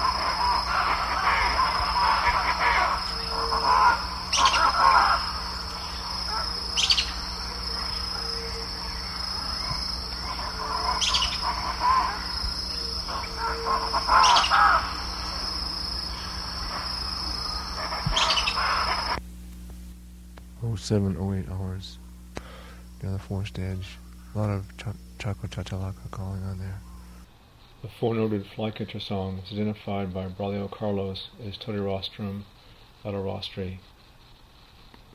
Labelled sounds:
Chaco Chachalaca (Ortalis canicollis)
- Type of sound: song